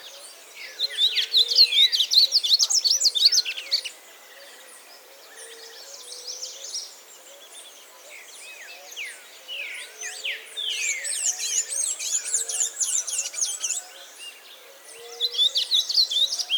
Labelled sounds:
Grey Seedeater (Sporophila intermedia)
- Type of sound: song
- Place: Mana Dulce, Cundinamarca, Colombia
- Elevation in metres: 380
- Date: 2020-04-15 07:00